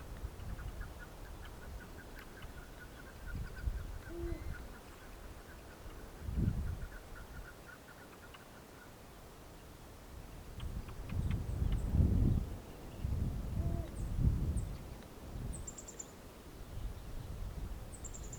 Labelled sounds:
Eurasian Eagle-Owl (Bubo bubo)
- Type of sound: song